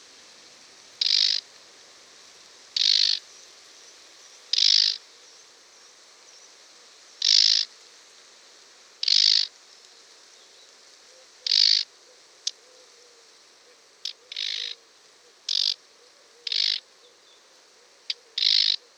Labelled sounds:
Marsh Warbler (Acrocephalus palustris)